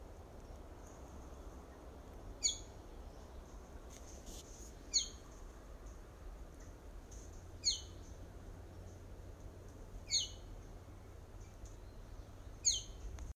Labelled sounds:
White-chinned Thrush (Turdus aurantius)
- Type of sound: call
- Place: Fonthill Beach (near Font Hill), St. Elizabeth Parish, Jamaica
- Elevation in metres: 0
- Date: 2017-01-28 07:00
- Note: Unknown sex. Calling in logwood-dominant, dry scrub habitat